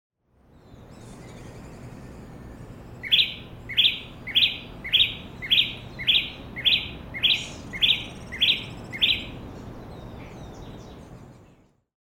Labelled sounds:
Superciliated Wren (Cantorchilus superciliaris)
- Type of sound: song
- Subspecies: superciliaris
- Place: Puerto Lopez, Puerto Lopez, Manabí, Ecuador
- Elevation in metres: 0
- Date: 2021-12-07 07:00
- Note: Singing from within thickets, also from ground level. Location: botanical garden of Hosteria Mandela. Editing: as recorded with the exception of a 1.5 second fade in/out